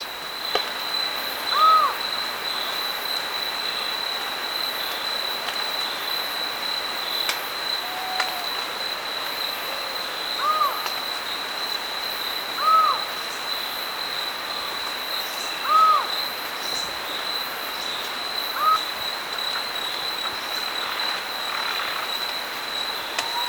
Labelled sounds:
Collared Forest Falcon (Micrastur semitorquatus)
- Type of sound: call
- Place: Parque Regional Barbas-Bremen, Filandia, Quindio. Sector Bremen-La Popa, Colombia
- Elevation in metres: 1900
- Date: 2008-02-07 05:40
- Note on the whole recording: OHM23A 2516